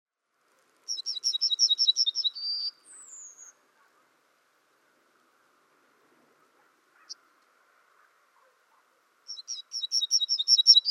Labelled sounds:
Yellowhammer (Emberiza citrinella)
- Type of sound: song
- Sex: male
- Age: adult
- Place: Gmina Ryjewo (near Szkaradowo Wielkie), Powiat kwidzyński, Pomorskie, Poland
- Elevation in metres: 10
- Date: 2024-03-03 17:00